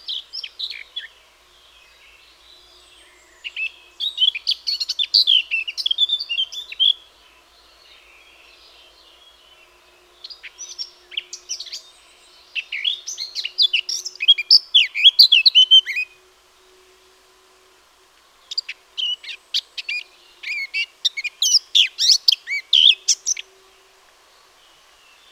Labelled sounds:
Garden Warbler (Sylvia borin)
- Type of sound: song